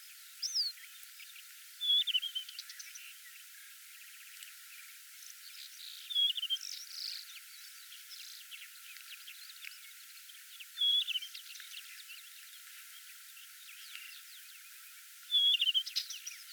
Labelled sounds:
Desert Wheatear (Oenanthe deserti)